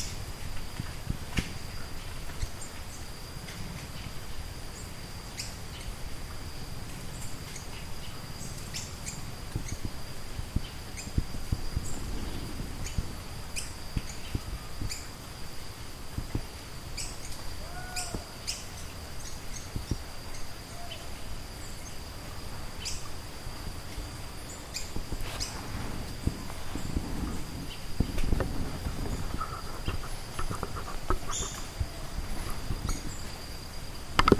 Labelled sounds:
Montane Foliage-gleaner (Anabacerthia striaticollis)
- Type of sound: call